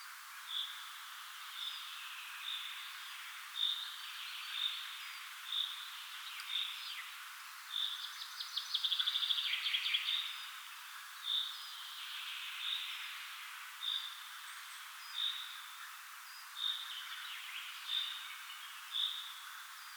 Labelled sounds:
Common Chaffinch (Fringilla coelebs)